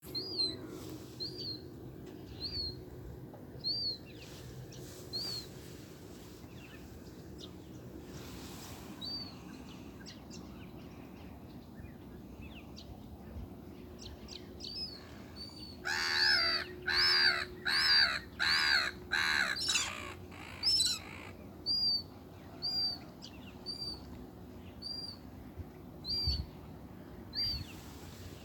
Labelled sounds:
Silver Gull (Chroicocephalus novaehollandiae)
- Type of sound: begging call, call
- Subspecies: forsteri
- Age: adult, juvenile
- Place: Nightcliff, Northern Territory, Australia
- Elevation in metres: 10
- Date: 2022-08-25 07:20
- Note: immature gull begging; adult vocalises at (0:16) with immature joining in and duetting with adult